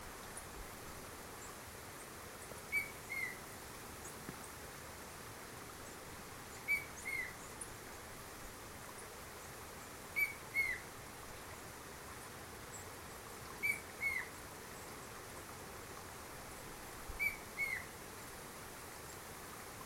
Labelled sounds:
Urubamba Antpitta (Grallaria occabambae)
- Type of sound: song
- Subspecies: occabambae
- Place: near Carrizales, KM153.5 Abra Malaga road, dpto. Cusco, Peru
- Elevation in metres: 3450
- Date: 2011-08-08 06:52
- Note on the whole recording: After playback. Distance to mic. 6m, seen down to 3m. Missed first notes, then end cut due to vehicle noise